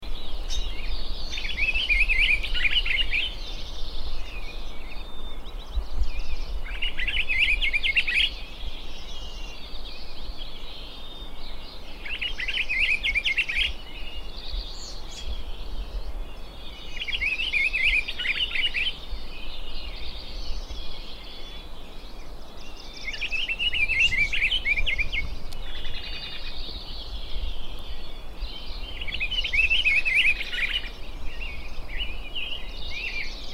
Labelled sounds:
Pine Grosbeak (Pinicola enucleator)
- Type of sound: song
- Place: Hinsdale CR 50, Slumgullion Pass, Hinsdale County, Colorado, United States
- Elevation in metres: 3400
- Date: 2016-06-27 05:15
- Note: Dawn songs from a bird in conifer grove just off roadside